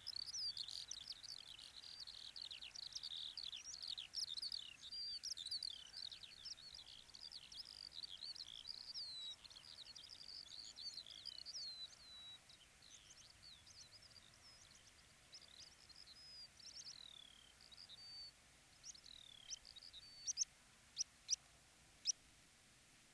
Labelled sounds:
Eurasian Skylark (Alauda arvensis)